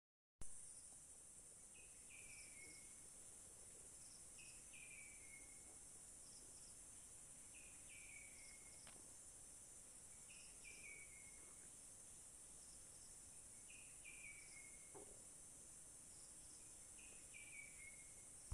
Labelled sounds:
Puvel's Illadopsis (Illadopsis puveli)
- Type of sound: song
- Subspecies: puveli
- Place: Koto, Bombali, North West Province, Sierra Leone
- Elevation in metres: 80
- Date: 2023-02-15 07:30